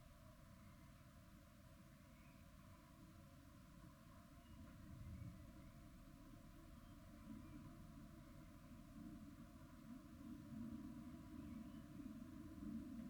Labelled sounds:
Common Blackbird (Turdus merula)